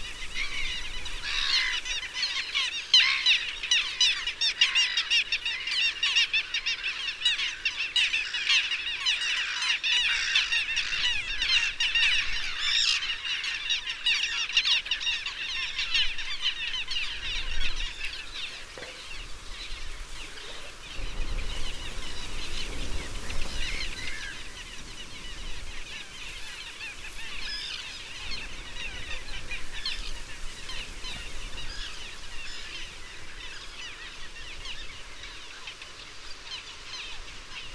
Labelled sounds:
Little Gull (Hydrocoloeus minutus)
- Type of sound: call